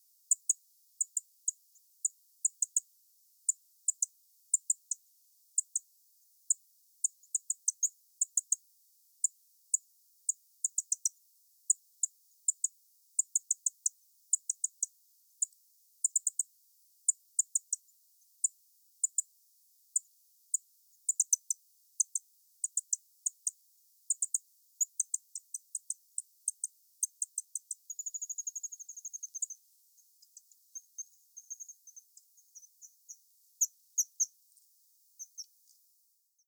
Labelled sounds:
Yellow-bridled Finch (Melanodera xanthogramma)